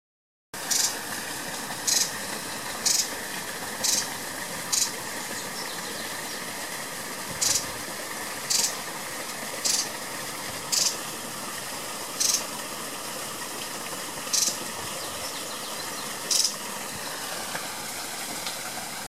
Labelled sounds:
Sharp-tailed Streamcreeper (Lochmias nematura)
- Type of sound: call
- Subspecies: sororius
- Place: Tángara, Dapa, Yumbo, Valle del Cauca, Colombia
- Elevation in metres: 1700
- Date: 2015-11-12 18:00